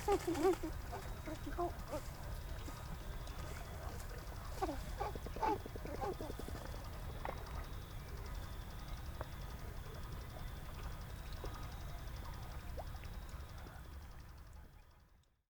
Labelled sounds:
Black-faced Cormorant (Phalacrocorax fuscescens)
- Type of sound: call